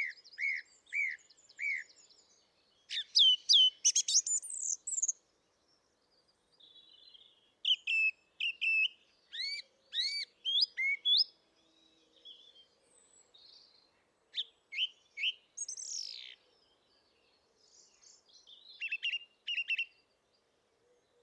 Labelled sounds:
Song Thrush (Turdus philomelos)